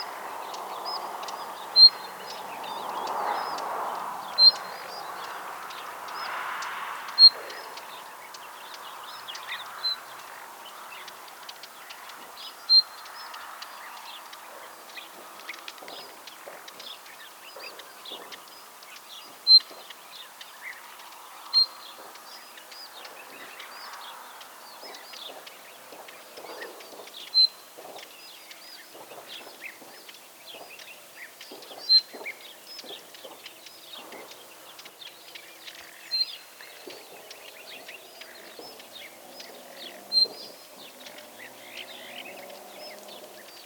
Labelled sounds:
Common Nightingale (Luscinia megarhynchos)